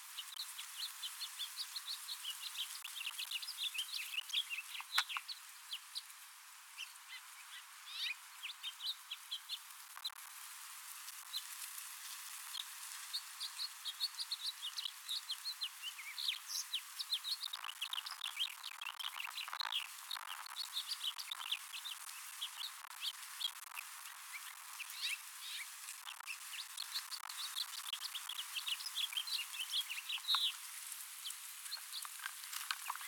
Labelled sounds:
House Finch (Haemorhous mexicanus)
- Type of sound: song